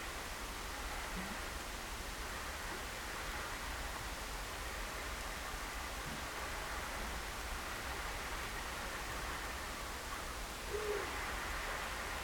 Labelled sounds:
Ural Owl (Strix uralensis)
- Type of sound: song